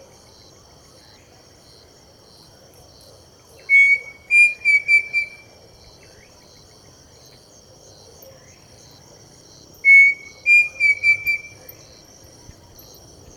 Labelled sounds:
Pavonine Cuckoo (Dromococcyx pavoninus)
- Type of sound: song